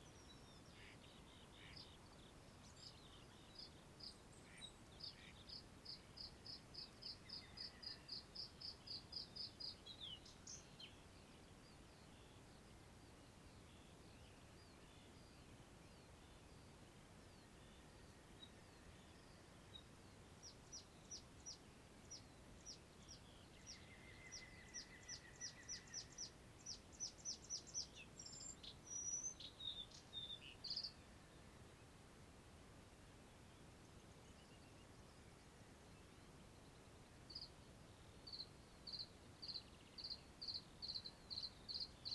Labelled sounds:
Bluethroat (Luscinia svecica)
- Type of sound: song